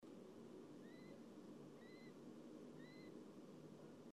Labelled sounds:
Little Grebe (Tachybaptus ruficollis)
- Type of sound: nocturnal flight call
- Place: Gent, Oost-Vlaanderen, Vlaanderen, Belgium
- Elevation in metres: 10
- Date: 2020-04-11 23:30